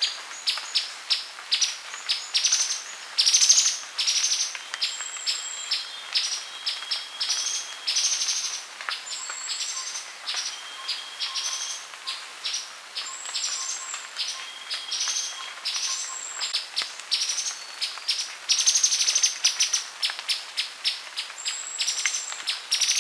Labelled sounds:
Streaked Spiderhunter (Arachnothera magna)
- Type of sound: call